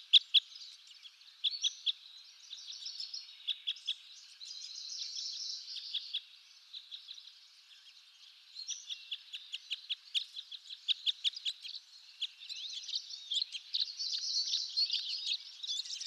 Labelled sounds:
Cassia Crossbill (Loxia sinesciuris)